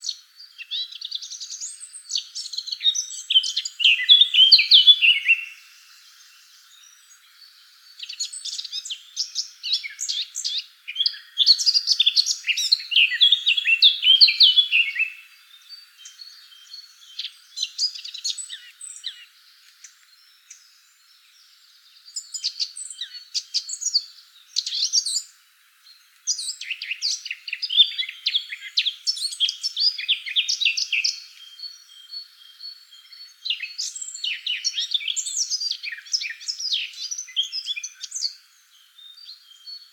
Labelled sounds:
Eurasian Blackcap (Sylvia atricapilla)
- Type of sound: song
- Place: Germany Augsburg, Bavarian Swabia, Bavaria, Germany
- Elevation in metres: 500
- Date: 2013-04-26 08:30